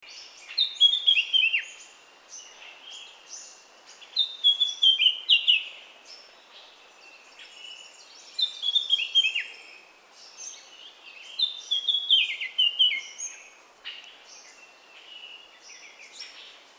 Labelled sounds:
Sharpe's Akalat (Sheppardia sharpei)
- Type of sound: song
- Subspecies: sharpei
- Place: Manyenjere Forest, Nyika NP, Chama, Northern Province, Zambia
- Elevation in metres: 2100
- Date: 2015-12-01 10:12
- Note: Same bird as XC364753, XC364754. Singing from subcanopy